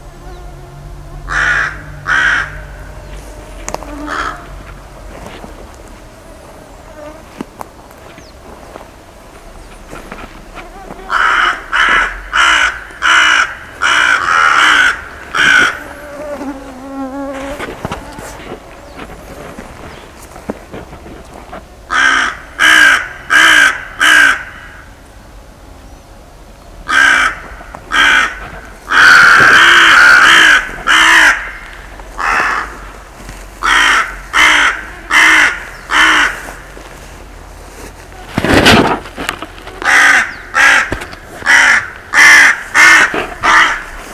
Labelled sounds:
Carrion Crow (Corvus corone)
- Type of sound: anxious screams at the cat